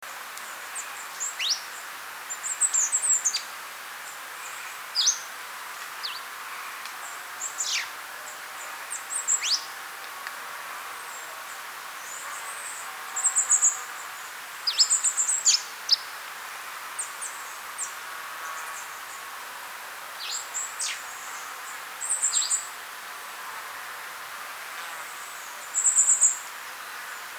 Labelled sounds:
Goldcrest (Regulus regulus)
- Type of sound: song
- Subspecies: teneriffae
- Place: Chanajiga Laurel forest, Tenerife, Canary Islands., Spain
- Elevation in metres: 1100
- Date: 2010-03-07 14:49
- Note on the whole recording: For some authors Tenerife Kinglet is a full species